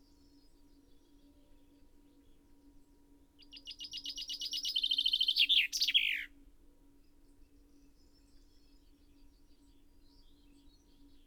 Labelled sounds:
Common Chaffinch (Fringilla coelebs)
- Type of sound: song